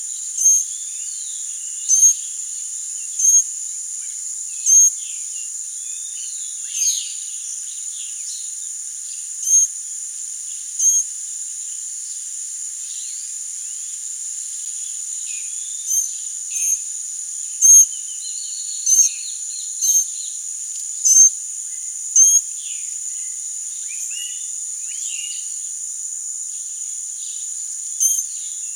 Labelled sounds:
Tropical Mockingbird (Mimus gilvus)
- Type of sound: begging call, call
- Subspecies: leucophaeus
- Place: Chacalal, Solidaridad, Quintana Roo, Mexico
- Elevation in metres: 0
- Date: 2018-07-31 06:30